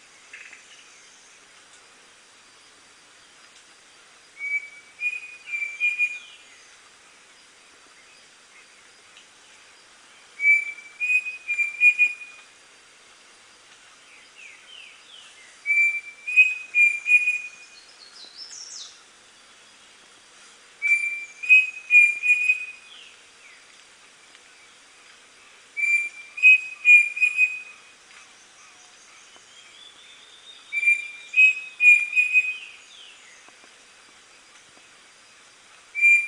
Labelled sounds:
Pavonine Cuckoo (Dromococcyx pavoninus)
- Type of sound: song